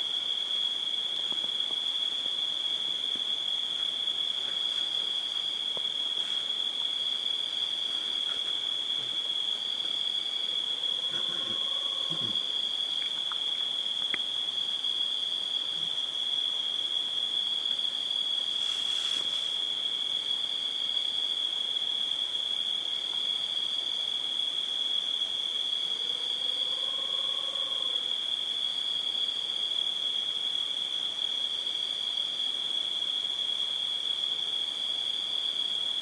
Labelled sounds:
West Peruvian Screech Owl (Megascops roboratus)
- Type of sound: song